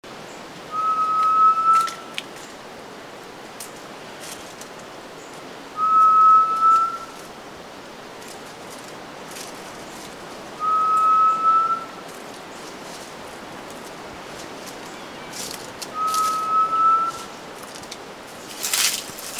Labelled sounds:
Rufous-throated Partridge (Arborophila rufogularis)
- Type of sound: call
- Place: Doi Inthanon National Park, Summit, Thailand
- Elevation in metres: 2500
- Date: 2014-03-04 09:00